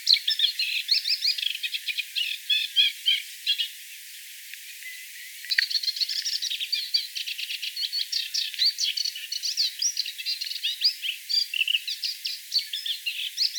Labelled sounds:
Moustached Warbler (Acrocephalus melanopogon)
- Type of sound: song